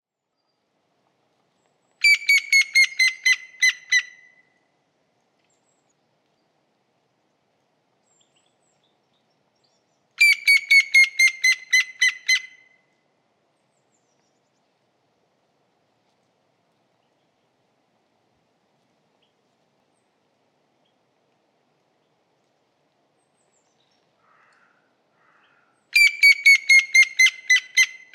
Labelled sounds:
Grey-headed Woodpecker (Picus canus)
- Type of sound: song
- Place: Umeå stad, Västerbottens län, Sweden
- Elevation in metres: 10
- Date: 2024-03-17 07:00
- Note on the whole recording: SNR 63dB (ISO/ITU). Undisclosed locality